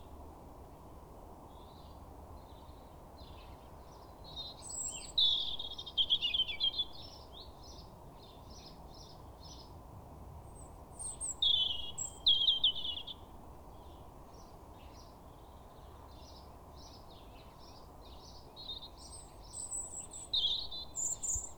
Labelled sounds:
European Robin (Erithacus rubecula)
- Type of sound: song